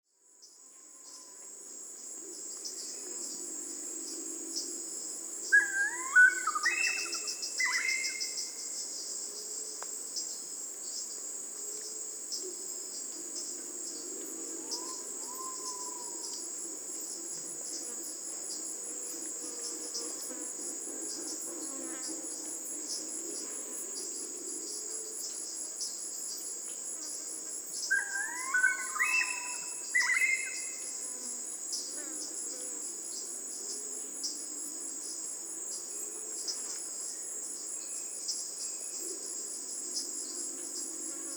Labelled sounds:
Dusky Megapode (Megapodius freycinet)
- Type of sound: song
- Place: Lolobata National Park, Binagara Halmahera, Indonesia
- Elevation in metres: 190
- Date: 2015-01-04 15:03